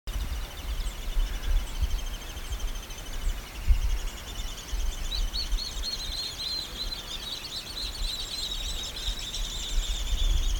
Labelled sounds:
Alpine Swift (Tachymarptis melba)
- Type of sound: song
- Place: Anfanifotsy, Ambalavao, Fianarantsoa Province, Madagascar
- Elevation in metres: 2100
- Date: 2021-01-07 06:40
- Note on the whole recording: Several groups of birds chasing each other around, in front of a breeding colony cliff